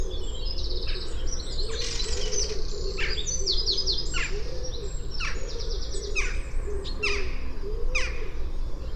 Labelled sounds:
Western Jackdaw (Coloeus monedula)
- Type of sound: call
- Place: Copper Lane, Meath, County Meath, Ireland
- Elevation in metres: 90
- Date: 2022-04-11 08:00